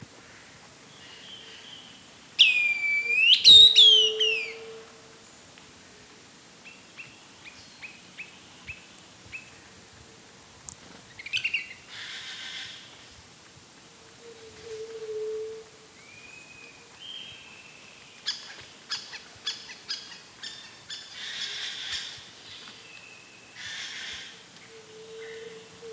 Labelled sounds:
Flammulated Flycatcher (Ramphotrigon flammulatum)
- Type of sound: song
- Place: Barranca el Choncho, Jalisco, Mexico
- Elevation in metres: 200
- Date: 2002-03-29 08:30
- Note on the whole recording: ID certainty 100%. (Archiv. tape 143 side B track 31 seq. A)